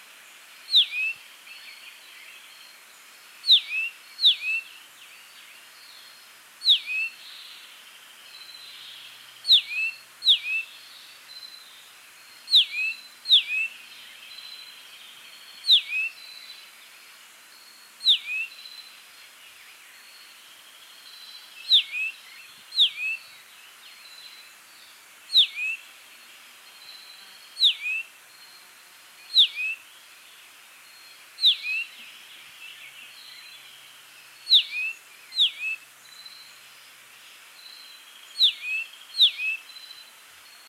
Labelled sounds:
Sombre Hummingbird (Eupetomena cirrochloris)
- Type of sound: dawn song